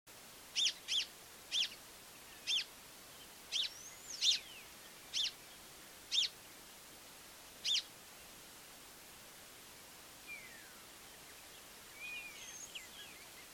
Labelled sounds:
Spanish Sparrow (Passer hispaniolensis)
- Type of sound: call
- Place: arroyo algarbe, hinojos, huelva, andalucía, Spain
- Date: 2015-12-10